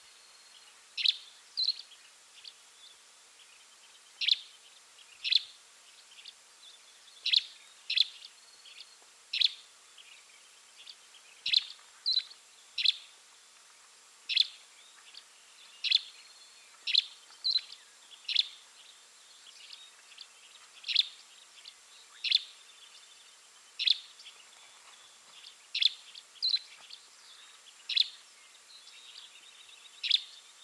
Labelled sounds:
American Grey Flycatcher (Empidonax wrightii)